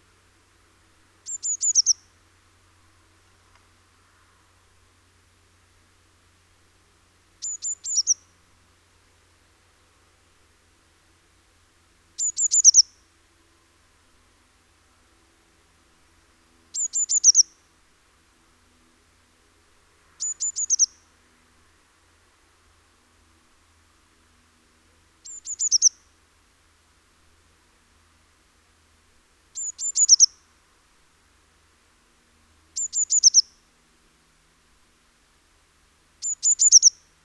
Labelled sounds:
Eurasian Blue Tit (Cyanistes caeruleus)
- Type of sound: song